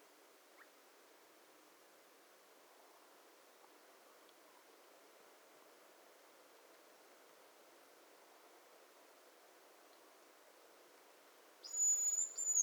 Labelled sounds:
Hazel Grouse (Tetrastes bonasia)